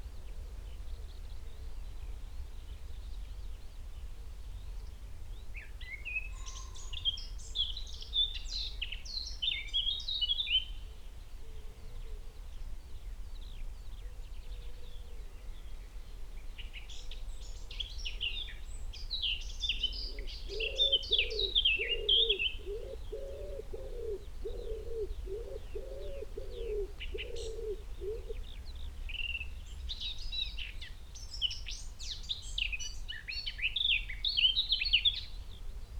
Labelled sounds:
Eurasian Blackcap (Sylvia atricapilla)
- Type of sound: song